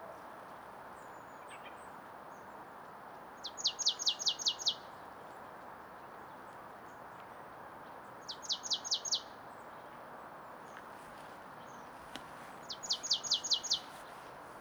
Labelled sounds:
Marsh Tit (Poecile palustris)
- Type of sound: song
- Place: Poznań, Poznań, wielkopolskie, Poland
- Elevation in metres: 70
- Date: 2023-03-09 16:00